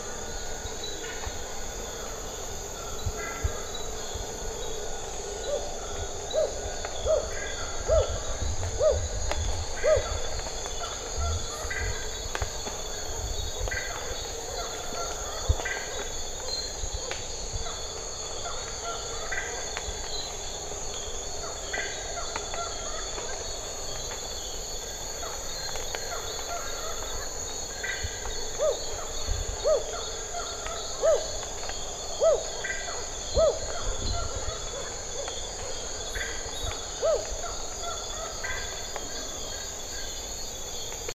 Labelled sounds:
Long-tailed Potoo (Nyctibius aethereus)
- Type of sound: call